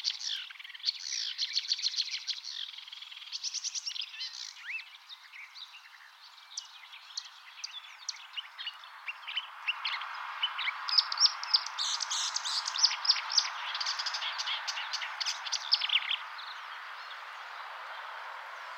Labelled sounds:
Marsh Warbler (Acrocephalus palustris)
- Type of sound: song